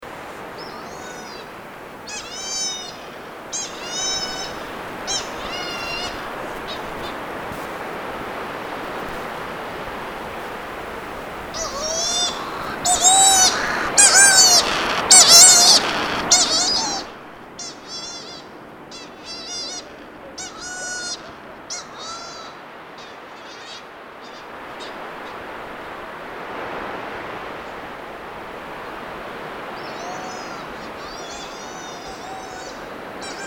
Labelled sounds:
Pink-footed Shearwater (Ardenna creatopus)
- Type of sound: call
- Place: Juan Fernández, Valparaiso, Región de Valparaíso, Chile
- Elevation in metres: 460
- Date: 2016-11-20 21:30